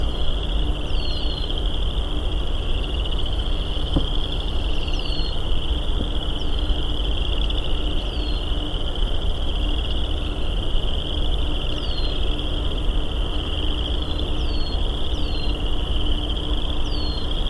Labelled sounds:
Red-winged Blackbird (Agelaius phoeniceus)
- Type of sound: song
- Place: Wood Buffalo (near Fort McMurray), Division No. 16, Alberta, Canada
- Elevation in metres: 260
- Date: 2017-05-20 22:30
- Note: Hi everybody, I am wondering what is this song I hear besides the boreal frogs. I m sure it is a brd I know, I heard this soudn before but can t put a name on it. Thanks a lot for your help !